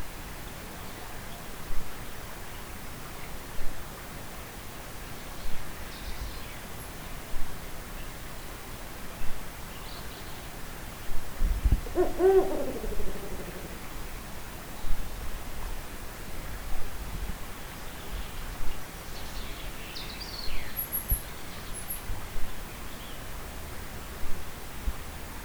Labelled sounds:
Lesser Horned Owl (Bubo magellanicus)
- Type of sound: song